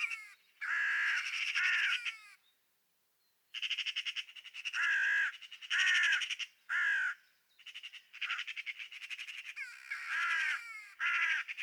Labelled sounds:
Eurasian Magpie (Pica pica)
- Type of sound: call